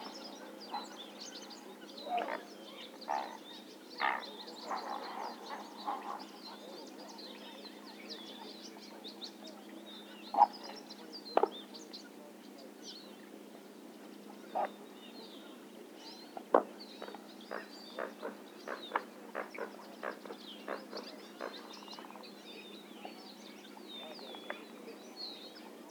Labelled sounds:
Great Blue Heron (Ardea herodias)
- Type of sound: call